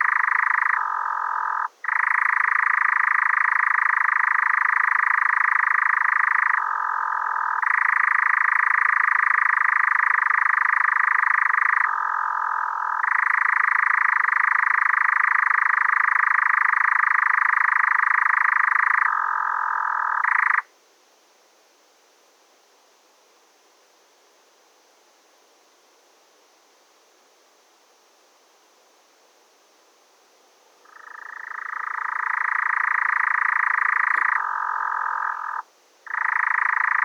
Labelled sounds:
European Nightjar (Caprimulgus europaeus)